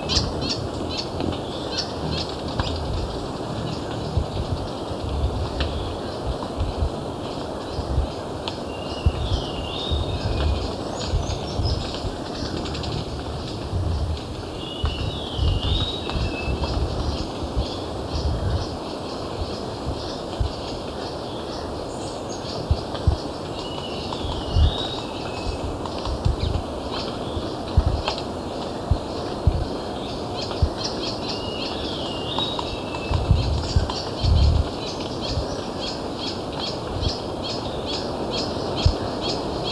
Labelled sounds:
Green Hermit (Phaethornis guy)
- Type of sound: song